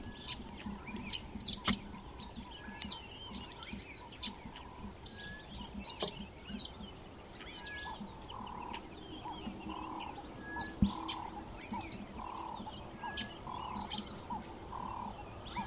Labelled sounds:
Karoo Scrub Robin (Cercotrichas coryphoeus)
- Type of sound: call, song
- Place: Grahamstown, Western District, Eastern Cape, South Africa
- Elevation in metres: 650
- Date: 2015-08-08 10:00
- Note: Bird seen calling from a bush on the roadside on thick valley bushveld